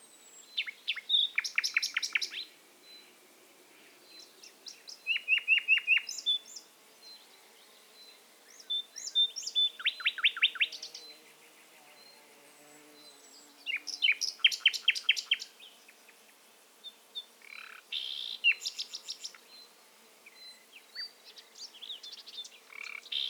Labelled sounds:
Common Nightingale (Luscinia megarhynchos)
- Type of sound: song